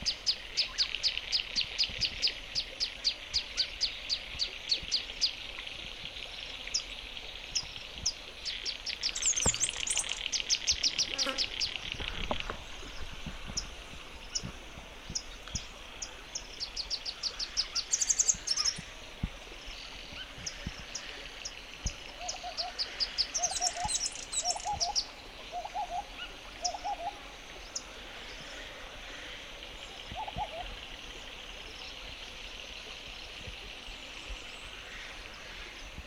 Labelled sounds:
Beautiful Sunbird (Cinnyris pulchellus)
- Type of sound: song
- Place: Mole National Park, Ghana
- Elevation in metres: 460
- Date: 2013-09-21 14:00